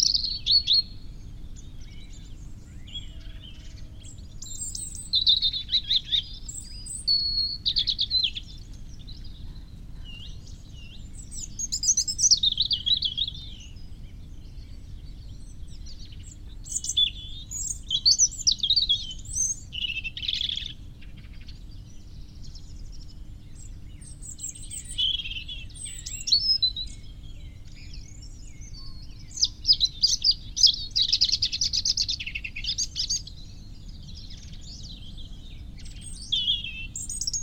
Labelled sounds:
European Robin (Erithacus rubecula)
- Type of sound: song